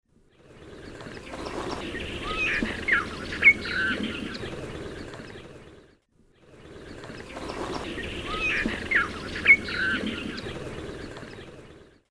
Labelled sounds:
White-edged Oriole (Icterus graceannae)
- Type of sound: song
- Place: Guayas: "Ecuasal", near Salinas, Santa Elena Peninsula, Ecuador
- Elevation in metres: 10